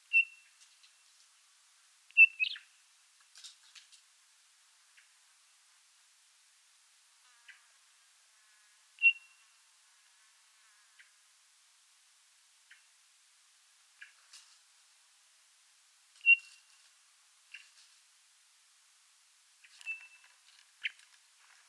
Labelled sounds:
Townsend's Solitaire (Myadestes townsendi)
- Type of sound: call